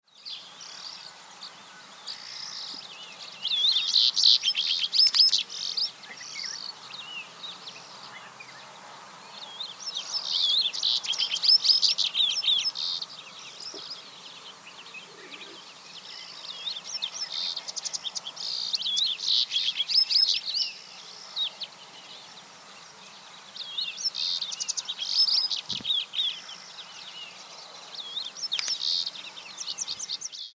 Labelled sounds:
Brimstone Canary (Crithagra sulphurata)
- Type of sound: song
- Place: Zini River Estate, Mtunzini, KwaZulu-Natal, South Africa
- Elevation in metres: 60
- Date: 2016-04-10 06:00
- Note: Crisp song sequences from a male perched on a shrub in a grassy clearing in a residential area